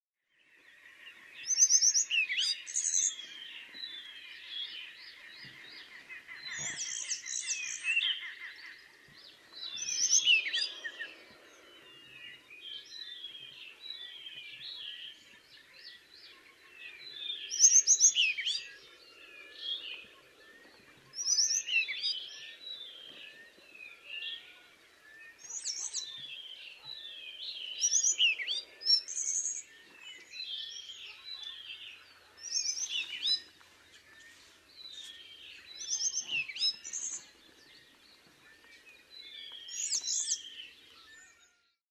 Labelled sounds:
Fiscal Flycatcher (Melaenornis silens)
- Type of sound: song
- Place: Ladysmith area, Kwazulu-Natal, South Africa
- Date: 2014-10-27 06:00